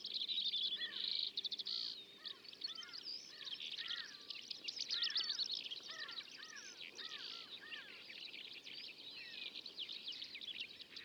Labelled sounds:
Pin-tailed Sandgrouse (Pterocles alchata)
- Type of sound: flight call
- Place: Campo de Belchite (near Codo), Zaragoza, Aragon, Spain
- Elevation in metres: 260
- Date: 2022-05-19 06:00